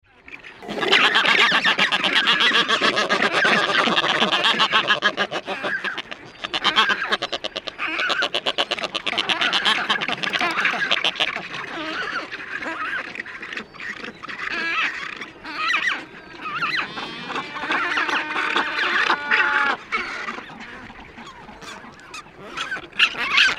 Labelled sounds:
Black-browed Albatross (Thalassarche melanophris)
- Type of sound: call
- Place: West Point Island, Falkland Islands, United Kingdom
- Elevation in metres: 20
- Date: 2015-02-07 10:15
- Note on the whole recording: natural vocalization; calls from a pair of adults on the ground, and a large (nearly adult sized), down-covered young in a large nesting colony